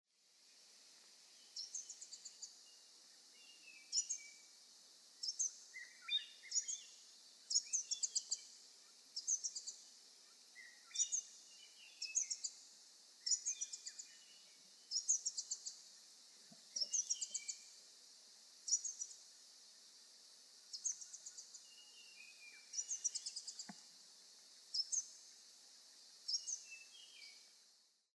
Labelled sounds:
African Dusky Flycatcher (Muscicapa adusta)
- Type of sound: song
- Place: Tanzania Luwalo-area, Ndundulu forest, Udzungwa Mts., Tanzania
- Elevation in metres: 2100
- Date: 2011-10-29 16:47